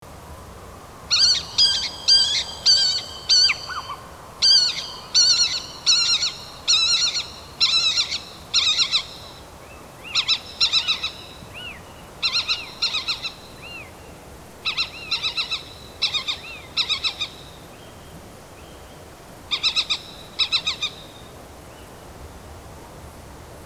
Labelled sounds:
Little Owl (Athene noctua)
- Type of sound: duet
- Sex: female, male
- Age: adult
- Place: Chassey, Côte-d'Or, Bourgogne-Franche-Comté, France
- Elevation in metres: 320
- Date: 2023-03-26 23:05